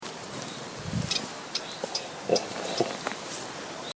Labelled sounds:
Subalpine Warbler (Sylvia cantillans)
- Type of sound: call
- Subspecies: albistriata
- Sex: male
- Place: Sweden Falsterbo, Nabben, Sweden
- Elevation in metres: 0
- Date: 2013-05-19 09:30